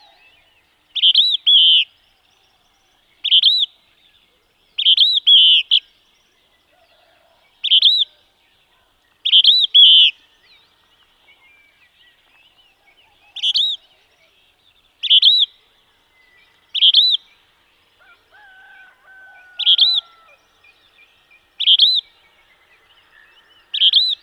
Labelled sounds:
Yellow-bellied Elaenia (Elaenia flavogaster)
- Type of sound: dawn song